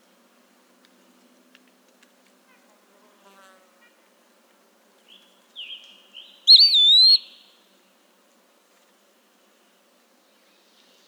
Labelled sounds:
Eastern Wood Pewee (Contopus virens)
- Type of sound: song